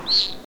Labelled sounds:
Pacific Swift (Apus pacificus)
- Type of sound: flight call
- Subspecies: pacificus
- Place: Khangai, Arkhangai, Mongolia
- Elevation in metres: 2400
- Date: 2013-06-04